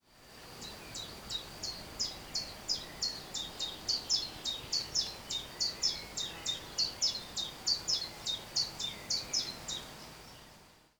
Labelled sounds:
Common Chiffchaff (Phylloscopus collybita)
- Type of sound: unusual song
- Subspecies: collybita
- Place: Cantoin, Aveyron, Languedoc-Roussillon Midi-Pyrénées, France
- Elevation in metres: 950
- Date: 2016-06-24 11:00